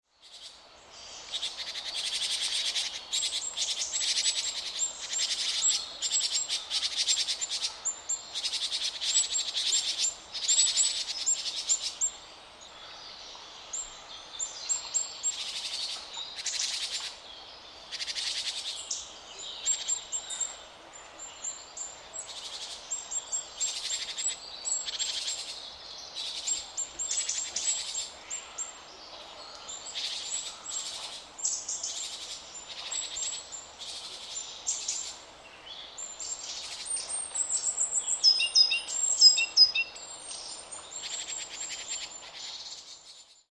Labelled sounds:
Great Tit (Parus major)
- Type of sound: alarm call
- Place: Sisalde, Ames, A Coruña, Galicia, Spain
- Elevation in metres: 30
- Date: 2022-09-11 09:30